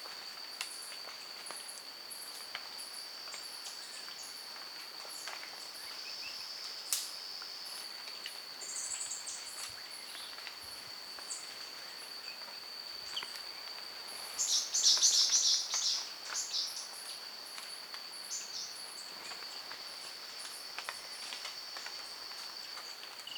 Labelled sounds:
Three-striped Warbler (Basileuterus tristriatus)